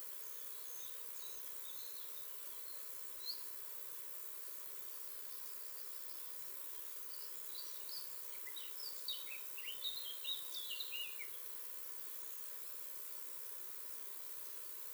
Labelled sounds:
Eurasian Blackcap (Sylvia atricapilla)
- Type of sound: song